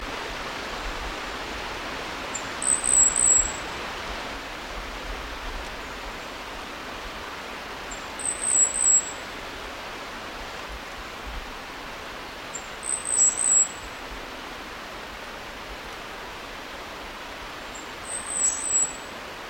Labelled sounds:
Sulawesi Bush Warbler (Locustella castanea)
- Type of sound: song
- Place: Sulawesi; Lore Lindu NP, above Anaso, Indonesia
- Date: 2000-04-03
- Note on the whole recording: Previously published on AVoCet as AV4863. Certainty: 100%. ID determined by: not specifically indicated; recordist normally sees birds recorded and indicates if any question. GPS: GeoHack